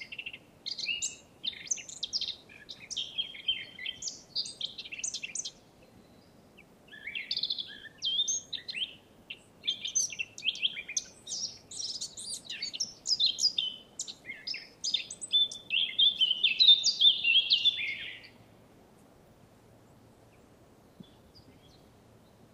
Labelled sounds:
Eurasian Blackcap (Sylvia atricapilla)
- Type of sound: song